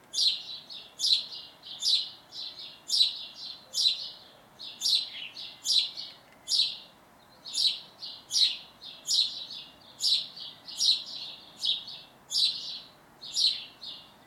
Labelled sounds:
House Sparrow (Passer domesticus)
- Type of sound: call
- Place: Châlons-en-Champagne, Marne, Grand Est, France
- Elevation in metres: 90
- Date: 2019-04-02 01:00